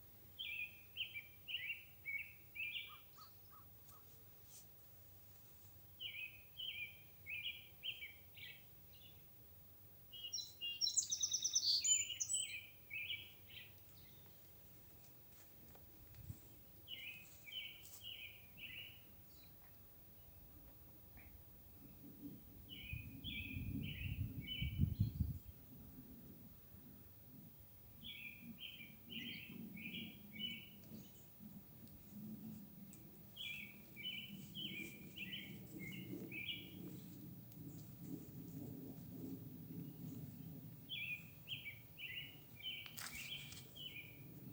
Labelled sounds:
Song Sparrow (Melospiza melodia)
- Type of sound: song